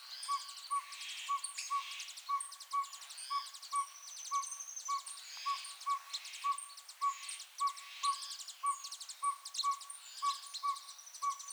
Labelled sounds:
Mountain Pygmy Owl (Glaucidium gnoma)
- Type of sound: call